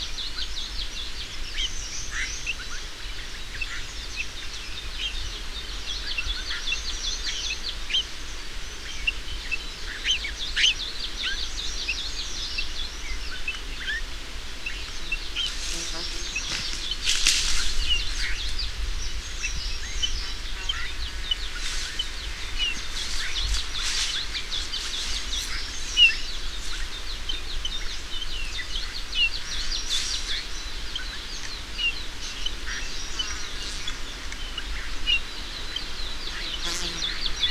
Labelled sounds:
Red-headed Bullfinch (Pyrrhula erythrocephala)
- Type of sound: call